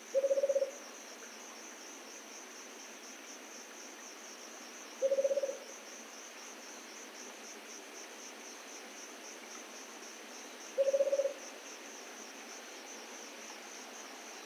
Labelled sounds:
Rufous-capped Motmot (Baryphthengus ruficapillus)
- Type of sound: song